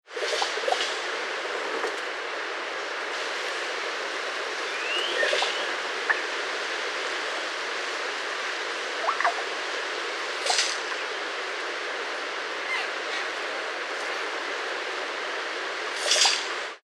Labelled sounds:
Chestnut-headed Oropendola (Psarocolius wagleri)
- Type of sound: song
- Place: entrance road to Tapantí NP, Cartago, Costa Rica
- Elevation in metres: 1250
- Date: 2010-03-16 15:20